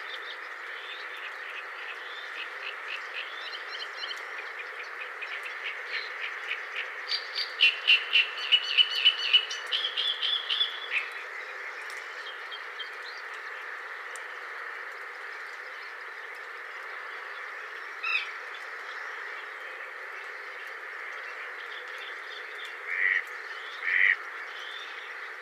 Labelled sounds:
Great Reed Warbler (Acrocephalus arundinaceus)
- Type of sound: song